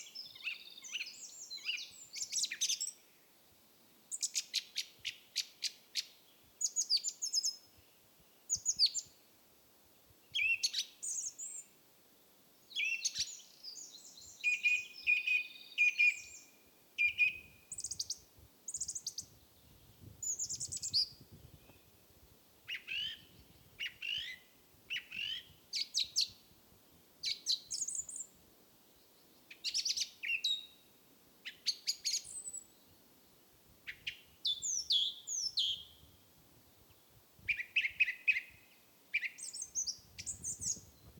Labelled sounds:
Song Thrush (Turdus philomelos)
- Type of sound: song